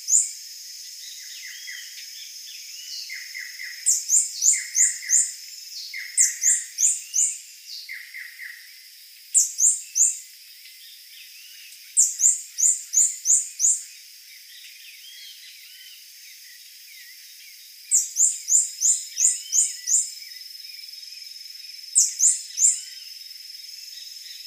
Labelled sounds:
White-chinned Sapphire (Chlorestes cyanus)
- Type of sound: song